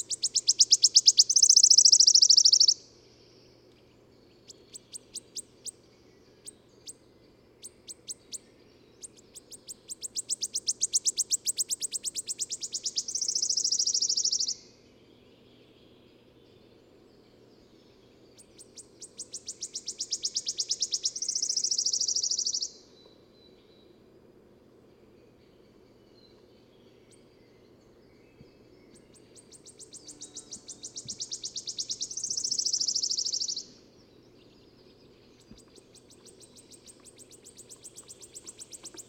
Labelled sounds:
Wood Warbler (Phylloscopus sibilatrix)
- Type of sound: song